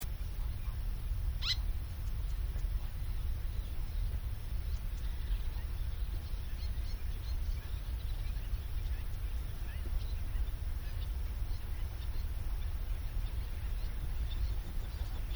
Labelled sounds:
Gull-billed Tern (Gelochelidon nilotica)
- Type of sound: call
- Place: Cabras, Provincia di Oristano, Sardegna, Italy
- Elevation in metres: 0
- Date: 2016-07-07 09:00
- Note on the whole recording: Also: Common Shelduck wing flapping in flight